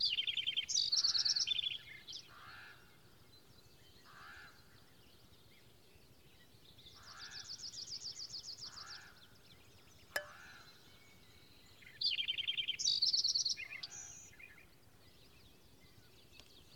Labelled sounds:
Lincoln's Sparrow (Melospiza lincolnii)
- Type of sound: song